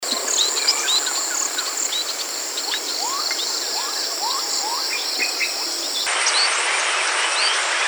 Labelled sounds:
Dusky Munia (Lonchura fuscans)
- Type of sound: call
- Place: Bakalalan-Indonesia road, Sarawak, Malaysia
- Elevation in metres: 920
- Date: 2014-04-14 06:41
- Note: Two brief cuts of flight calls, pasted together. The second recording was made in the same area (fields and scrub near rice paddies, not far from Bakalalan village) at 13:50pm